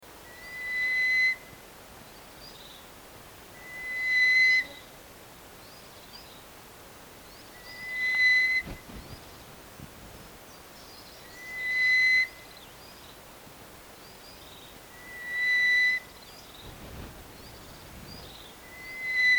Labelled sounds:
Hook-billed Vanga (Vanga curvirostris)
- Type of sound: song
- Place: Zombitse Forest, Madagascar
- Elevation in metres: 800
- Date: 1993-10-17 13:00
- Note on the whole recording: Previously published on AVoCet as AV10307. Certainty: 100%. ID determined by: seen. GPS: Google Earth